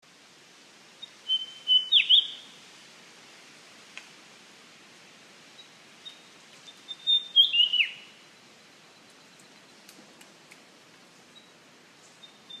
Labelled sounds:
Grey-bellied Tesia (Tesia cyaniventer)
- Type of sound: song
- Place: Di Nong Trai, Ta Nung Valley, Vietnam
- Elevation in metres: 1300
- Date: 2014-02-13 11:30